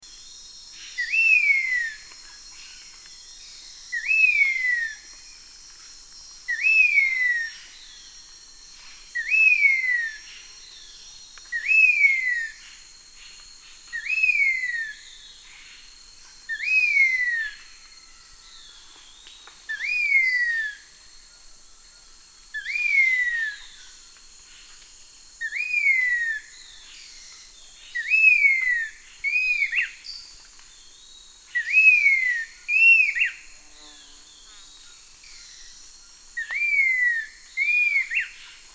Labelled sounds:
Cinnamon Attila (Attila cinnamomeus)
- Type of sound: call
- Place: Yasuní Research Station, Parque Nacional Yasuní, Orellana, Ecuador
- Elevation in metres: 250
- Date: 2011-01-09 17:20